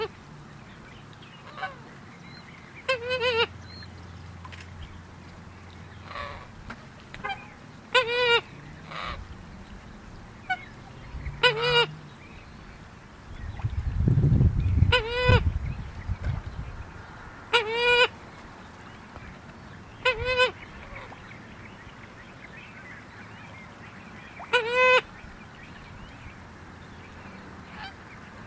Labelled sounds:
Hawaiian Coot (Fulica alai)
- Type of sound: call
- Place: Kailua, Honolulu County, Hawaii, United States
- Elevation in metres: 0
- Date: 2014-12-21 07:30